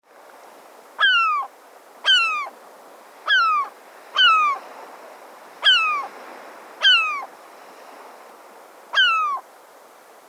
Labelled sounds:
European Herring Gull (Larus argentatus)
- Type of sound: call
- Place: Flakstad, Nordland, Norway
- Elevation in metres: 10
- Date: 2018-05-30